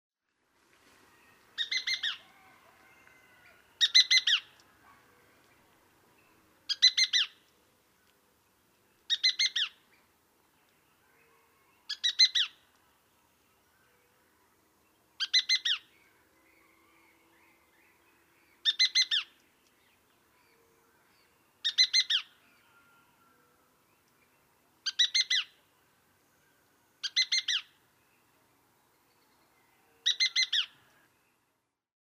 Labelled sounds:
White-whiskered Spinetail (Synallaxis candei)
- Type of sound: song
- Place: Ecoparque Los Besotes, Valledupar, Cesar, Colombia
- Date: 2021-11-13 06:00